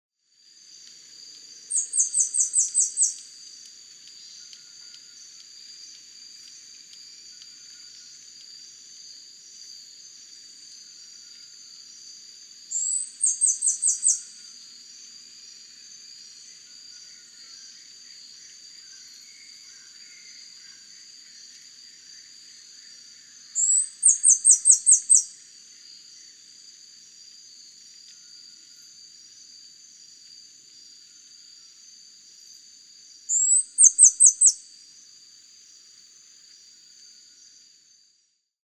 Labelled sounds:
Orange-bellied Flowerpecker (Dicaeum trigonostigma)
- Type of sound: song
- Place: Rainforest Discovery Center, Sepilok, Sabah, Borneo, Malaysia
- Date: 2017-02-09 17:00